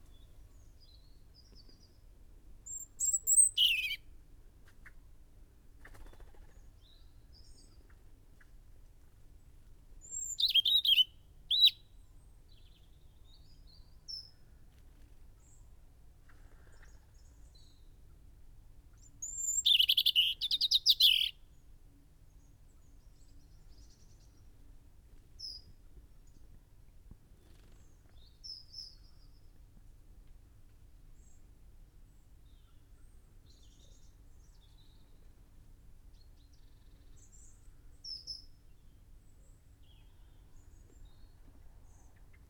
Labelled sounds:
European Robin (Erithacus rubecula)
- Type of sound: song
- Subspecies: melophilus
- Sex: male
- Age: adult
- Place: Ryedale District, (near Weaverthorpe), North Yorkshire, England, United Kingdom
- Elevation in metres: 110
- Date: 2019-10-19 07:54
- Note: Robin song ... parabolic ... not filtered ... background noise ... track length fourty two seconds ... server went down